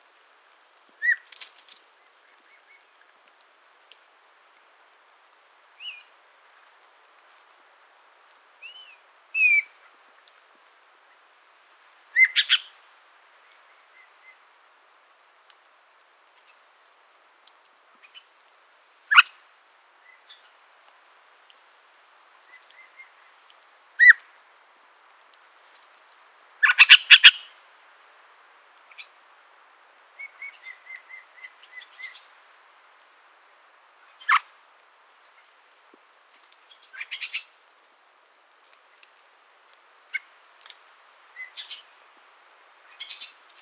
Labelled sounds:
Canada Jay (Perisoreus canadensis)
- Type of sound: call
- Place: Clover Flats Campground, Yakima County, Washington, United States
- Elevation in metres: 1900
- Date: 2016-10-09 08:30
- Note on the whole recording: Same group of birds as recording XC337838 . The bird in this recording was fearless, allowing the microphone to be held not more than a meter from where it perched waiting for a handout